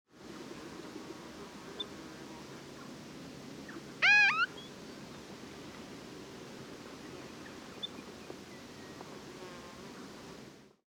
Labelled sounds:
Salinas Monjita (Neoxolmis salinarum)
- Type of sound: call
- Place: San Jose de las Salinas, Córdoba, Argentina
- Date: 2013-10-25 07:00